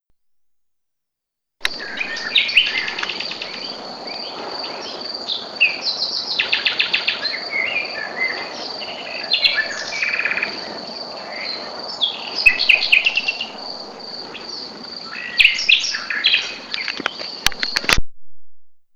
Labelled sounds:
Common Nightingale (Luscinia megarhynchos)
- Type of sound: song
- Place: Romonya, Pécs District, Baranya, Hungary
- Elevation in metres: 200
- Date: 2018-05-18 19:00
- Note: Luscinia megarhynchos?